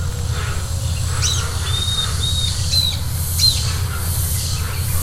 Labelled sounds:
Southern Beardless Tyrannulet (Camptostoma obsoletum)
- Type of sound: song
- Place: RN La Palmita, Colombia
- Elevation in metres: 170
- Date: 2018-05-10 10:00
- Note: I couldn't see the bird good enough. However, I identify it was a small bird from a Tyrannidae group. It was in the middle of a well preserved gallery forest